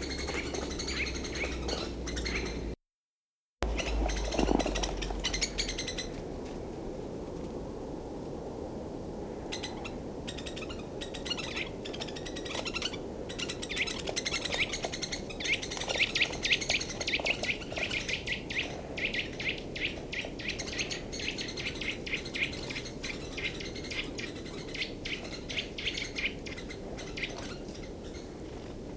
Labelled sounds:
Lesser Spotted Woodpecker (Dryobates minor)